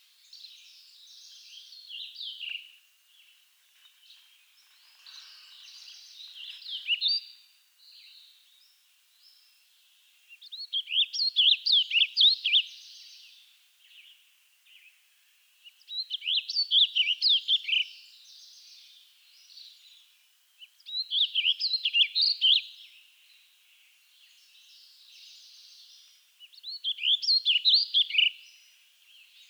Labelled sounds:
Warbling Vireo (Vireo gilvus)
- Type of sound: song